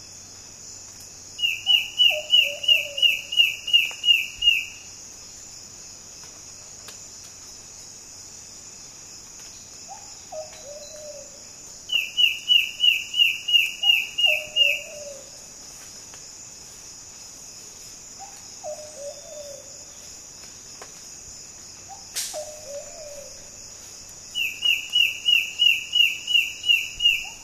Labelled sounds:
Black-headed Antbird (Percnostola rufifrons)
- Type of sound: song